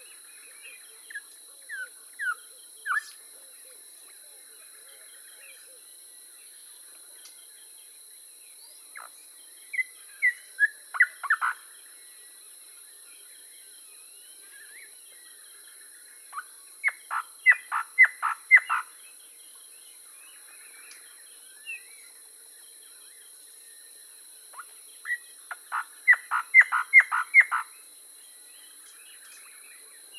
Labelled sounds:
Western Nicator (Nicator chloris)
- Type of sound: song